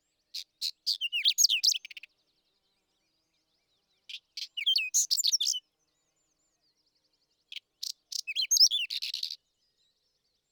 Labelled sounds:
Whinchat (Saxicola rubetra)